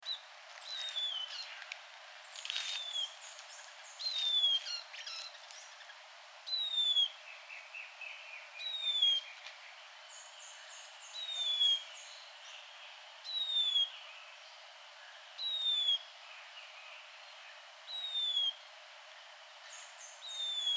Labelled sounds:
Unicolored Antwren (Myrmotherula unicolor)
- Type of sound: song
- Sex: male
- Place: Reserva Ecológica dos Petroleiros, Tinguá, Nova Iguaçu, RJ, Brazil
- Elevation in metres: 90
- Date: 2016-09-04 10:30
- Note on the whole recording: Reserva Ecológica dos Petroleiros, Tinguá